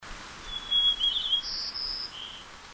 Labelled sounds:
White-crowned Sparrow (Zonotrichia leucophrys)
- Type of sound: song
- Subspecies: gambelii
- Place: Nadahini River, Haines Road, British Columbia, Canada
- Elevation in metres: 900
- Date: 2010-07-04 14:00